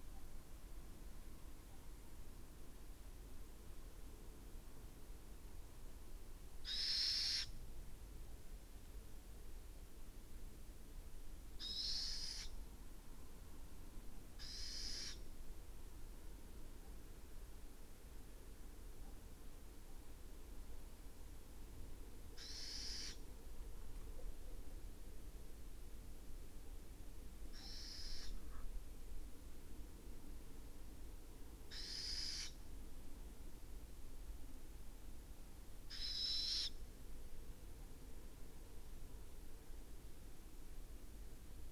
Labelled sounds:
Little Owl (Athene noctua)
- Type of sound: call